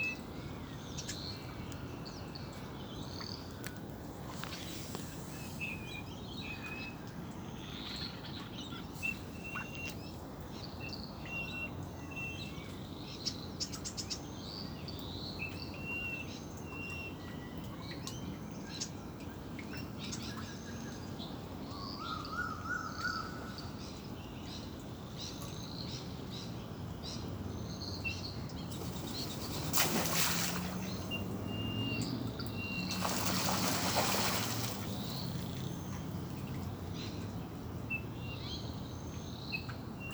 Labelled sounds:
Little Grassbird (Poodytes gramineus)